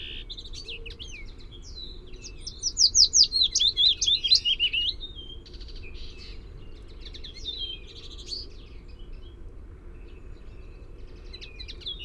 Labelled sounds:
Willow Warbler (Phylloscopus trochilus)
- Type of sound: song
- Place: Ryedale District (near West Lutton), North Yorkshire, England, United Kingdom
- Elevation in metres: 100
- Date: 2009-04-23 06:00